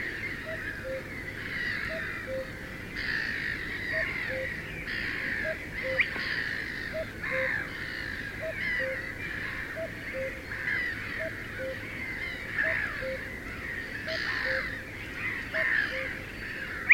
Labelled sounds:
Spotted Crake (Porzana porzana)
- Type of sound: song